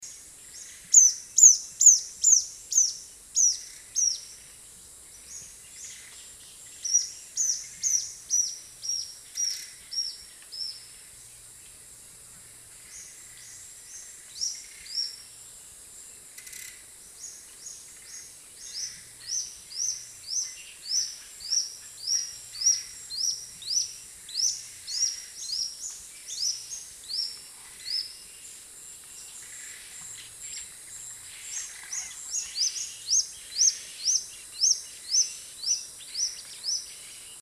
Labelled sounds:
Rufous-tailed Stipplethroat (Epinecrophylla erythrura)
- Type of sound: song
- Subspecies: erythrura
- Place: Yasuní Research Station, Parque Nacional Yasuní, Orellana, Ecuador
- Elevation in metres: 250
- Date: 2010-08-18 08:40